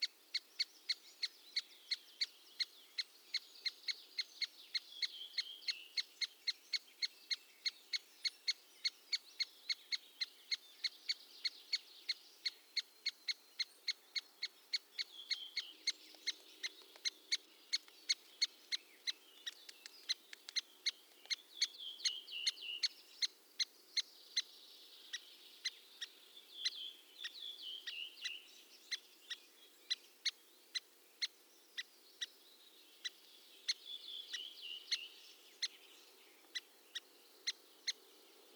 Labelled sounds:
Lesser Spotted Woodpecker (Dryobates minor)
- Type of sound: call
- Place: Frostbrunnsdalen, Borlänge, Sweden
- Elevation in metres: 120
- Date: 1980-06-14 04:00
- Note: Calls from a bird on a branch in a deciduous forest in the valley. (Old tape recording.)